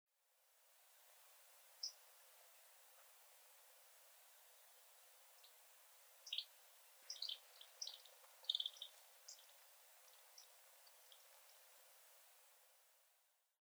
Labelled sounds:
Pine Bunting (Emberiza leucocephalos)
- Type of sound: flight call
- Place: Zhangjiakou Shi, Hebei Sheng, China
- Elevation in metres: 950
- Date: 2019-02-08 13:00